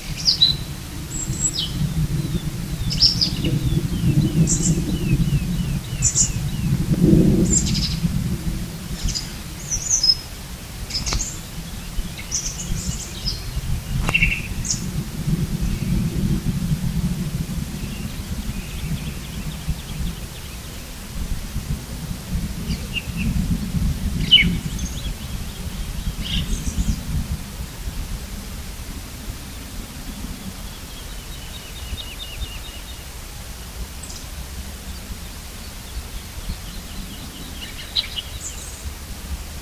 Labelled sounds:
Song Thrush (Turdus philomelos)
- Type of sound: song